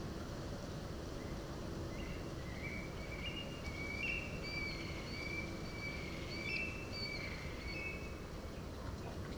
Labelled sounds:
Eurasian Stone-curlew (Burhinus oedicnemus)
- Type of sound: nocturnal flight call
- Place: Saint-Junien, Haute-Vienne, Nouvelle-Aquitaine, France
- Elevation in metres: 220
- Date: 2022-04-02 06:32